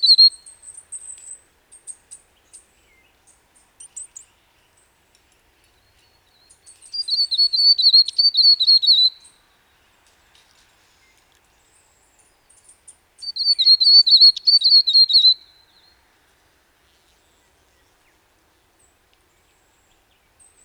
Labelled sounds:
Scarlet Robin (Petroica boodang)
- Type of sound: song